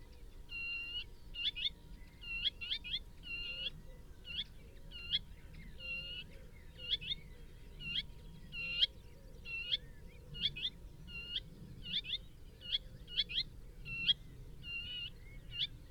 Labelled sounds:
Common Whitethroat (Curruca communis)